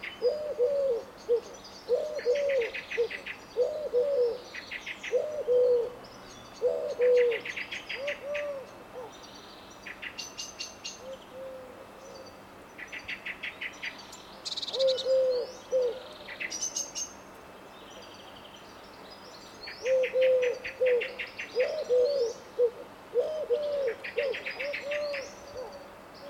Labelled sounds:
Eurasian Collared Dove (Streptopelia decaocto)
- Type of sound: call
- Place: Algajola, Haute-Corse, Corse, France
- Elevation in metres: 20
- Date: 2021-07-12 14:00